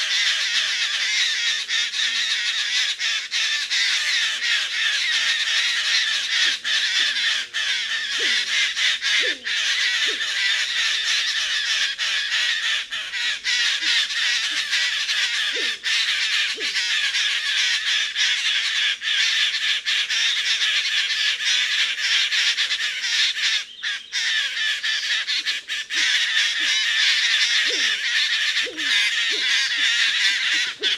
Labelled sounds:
San Blas Jay (Cyanocorax sanblasianus)
- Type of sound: call